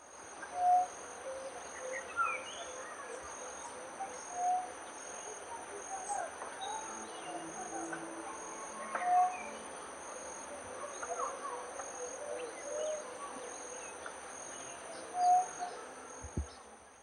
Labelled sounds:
Lowland Sooty Boubou (Laniarius leucorhynchus)
- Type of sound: call
- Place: Symphonies Naturelles, Kinshasa, Congo (Democratic Republic)
- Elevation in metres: 300
- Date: 2016-06-04 10:15
- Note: ID by Ron Demey